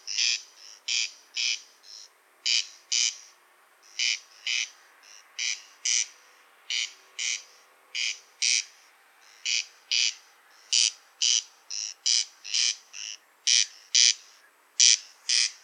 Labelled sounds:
Corn Crake (Crex crex)
- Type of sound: song